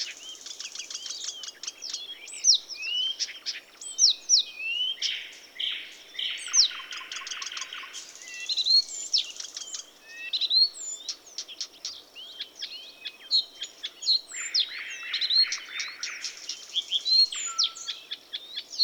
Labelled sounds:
Blyth's Reed Warbler (Acrocephalus dumetorum)